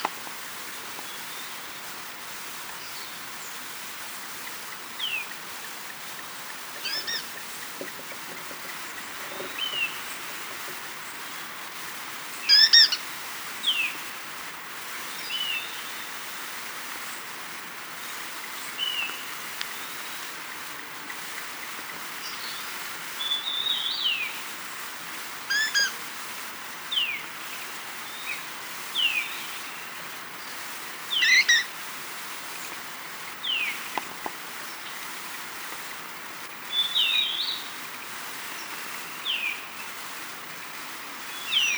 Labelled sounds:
Mouse-colored Tyrannulet (Phaeomyias murina)
- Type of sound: call
- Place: Palmeiras, Chapada Diamantina, Bahia., Brazil
- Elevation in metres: 750
- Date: 1999-05-05 08:15